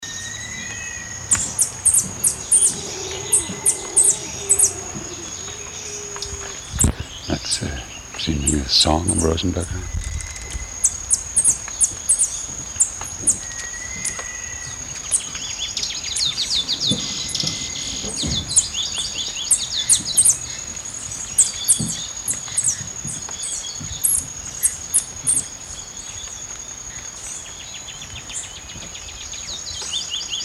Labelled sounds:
Purple-chested Hummingbird (Polyerata rosenbergi)
- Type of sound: song
- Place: Esmeraldas: Canandé, Ecuador
- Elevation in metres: 360
- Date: 2007-03-25 06:30